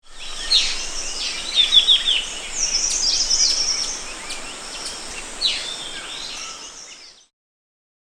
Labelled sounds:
Grey-headed Parrotbill (Psittiparus gularis)
- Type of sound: call, song
- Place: Mang Den, Vietnam
- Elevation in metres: 1250